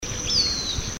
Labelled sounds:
Saffron Siskin (Spinus siemiradzkii)
- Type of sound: flight call
- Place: Manabí: Río Ayampe, Ecuador
- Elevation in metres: 50
- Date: 1991-12-31